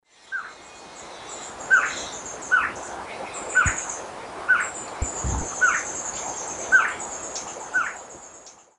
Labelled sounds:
Plain Antvireo (Dysithamnus mentalis)
- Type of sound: call
- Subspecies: tambillanus
- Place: Amazonas: S of Bagua Grande, Peru
- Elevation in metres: 1000